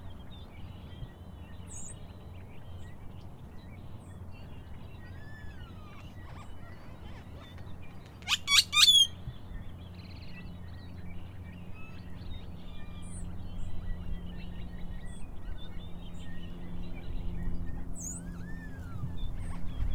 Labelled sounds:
Great-tailed Grackle (Quiscalus mexicanus)
- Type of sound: song